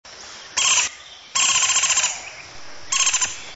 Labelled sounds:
Pale-billed Woodpecker (Campephilus guatemalensis)
- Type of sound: rattles
- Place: Logger Trail, Chan Chich, Belize
- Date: 2000-03-24